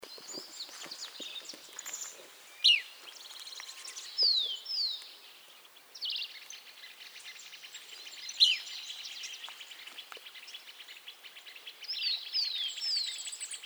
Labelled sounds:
Small-billed Elaenia (Elaenia parvirostris)
- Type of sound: call
- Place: Presa near Comarapa, Santa Cruz, Bolivia
- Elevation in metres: 1700
- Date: 2012-12-31 06:30
- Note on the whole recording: The clear 'pew' notes. An elaenia-like bird was seen, but poorly, as it chased another bird. Vocalizations made from inside dense small bush about 1m from ground. ID made by comparison with vocalizations recorded by S. Mayer. Deciduous scrub-woodland near shore of reservoir